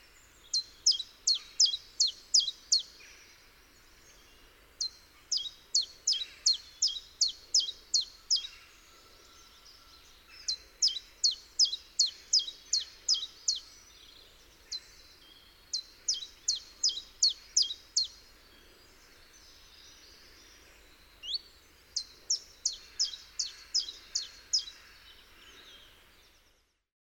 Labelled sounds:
Common Chiffchaff (Phylloscopus collybita)
- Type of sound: song